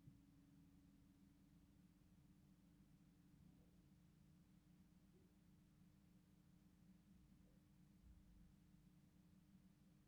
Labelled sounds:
Poecilimon superbus
- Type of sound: calling song